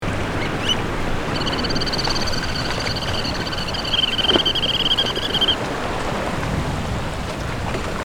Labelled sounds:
Black Turnstone (Arenaria melanocephala)
- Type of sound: call
- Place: West Cliff Drive, Santa Cruz, Santa Cruz Co., California, United States
- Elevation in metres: 0
- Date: 2009-01-12 14:00
- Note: a very difficult species to record, as it spends pretty much all it's time right on the surf. This is the longest single series of calls I got from them